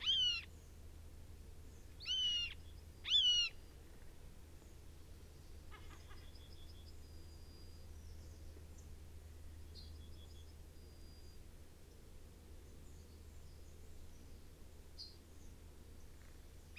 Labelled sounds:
Common Buzzard (Buteo buteo)
- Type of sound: call